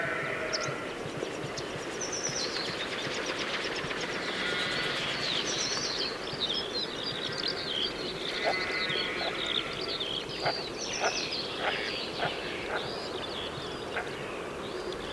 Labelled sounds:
Red-breasted Merganser (Mergus serrator)
- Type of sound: alarm call, flight call
- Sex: female, male
- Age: adult
- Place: Sgeith Chùrr, Highland, Scotland, United Kingdom
- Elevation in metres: 200
- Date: 2020-05-03 11:40
- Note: Pair flying along River Spè, sound of wingbeats and flight call